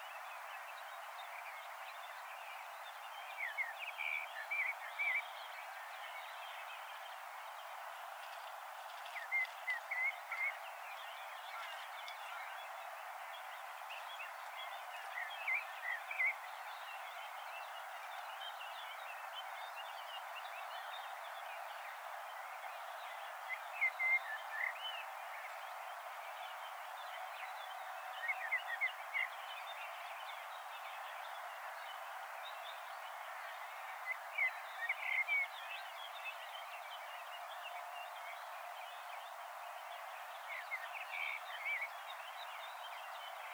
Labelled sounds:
Common Blackbird (Turdus merula)
- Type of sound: song